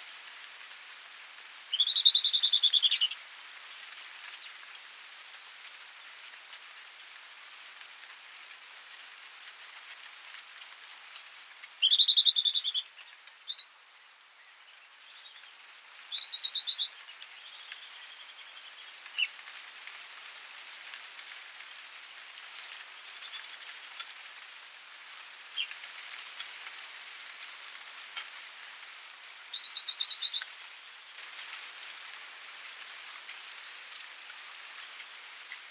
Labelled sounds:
Senegal Eremomela (Eremomela pusilla)
- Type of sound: song